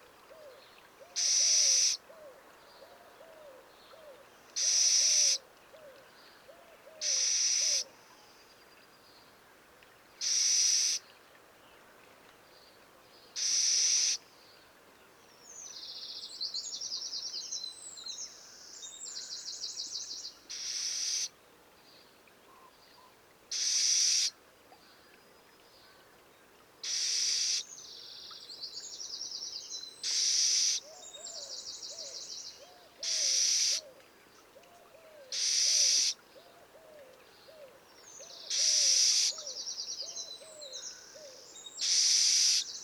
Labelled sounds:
Little Owl (Athene noctua)